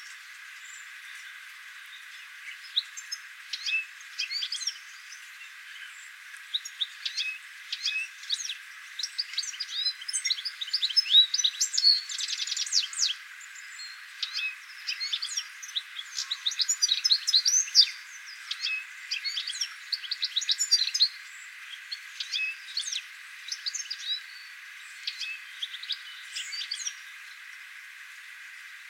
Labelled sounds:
European Goldfinch (Carduelis carduelis)
- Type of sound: song